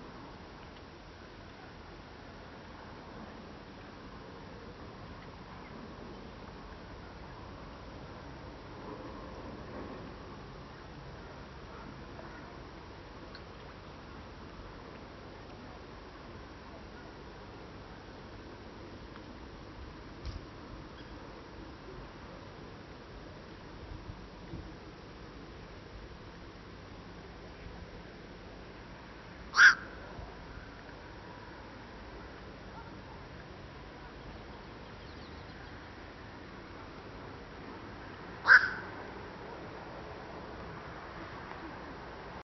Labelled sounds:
Black-crowned Night Heron (Nycticorax nycticorax)
- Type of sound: call